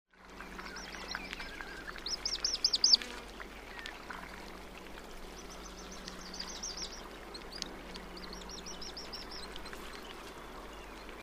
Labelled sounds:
Little Stint (Calidris minuta)
- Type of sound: call, song
- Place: Filim, Al Wusta Governorate, Oman
- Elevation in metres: 0
- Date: 2023-01-19 17:00